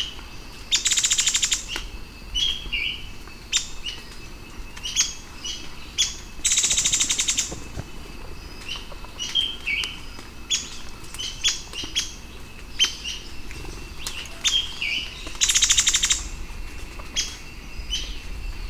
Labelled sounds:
Ferruginous Antbird (Drymophila ferruginea)